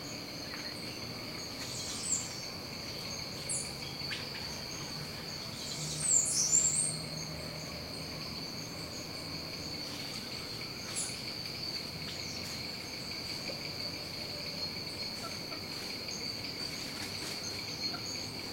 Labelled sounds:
Bananaquit (Coereba flaveola)
- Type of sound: call, song
- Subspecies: bananivora
- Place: Los Limones, Dominican Republic
- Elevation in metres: 280
- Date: 2014-09-29 08:30